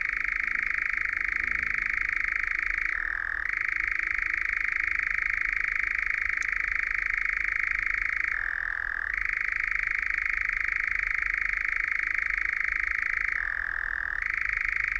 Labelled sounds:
European Nightjar (Caprimulgus europaeus)
- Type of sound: song